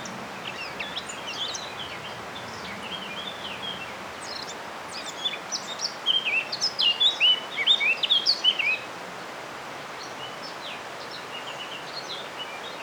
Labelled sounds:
Eurasian Blackcap (Sylvia atricapilla)
- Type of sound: song